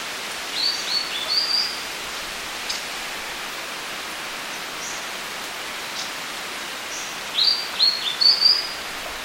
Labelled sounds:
Citrine Canary-flycatcher (Culicicapa helianthea)
- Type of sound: song
- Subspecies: helianthea
- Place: Lore Lindu National Park, Sulawesi, Indonesia
- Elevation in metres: 1900
- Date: 2013-09-28 08:30